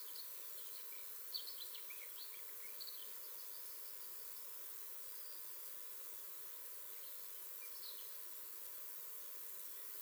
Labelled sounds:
Eurasian Blackcap (Sylvia atricapilla)
- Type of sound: song